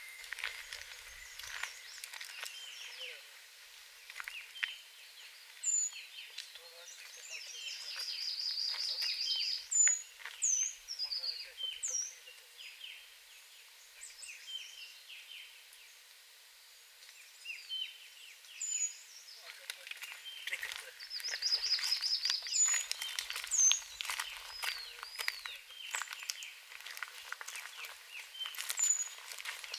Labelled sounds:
Bar-tailed Treecreeper (Certhia himalayana)